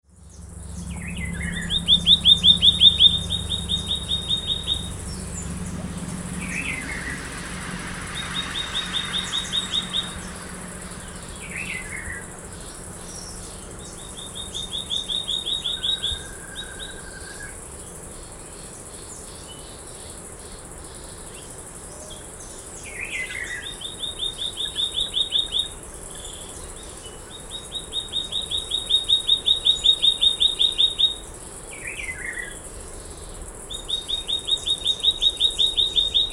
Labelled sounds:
Scrub Greenlet (Hylophilus flavipes)
- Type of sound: song
- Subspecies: flavipes
- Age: adult
- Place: Finca Los Cactos, Tocaima, Cundinamarca, Colombia
- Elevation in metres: 380
- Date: 2022-04-24 10:47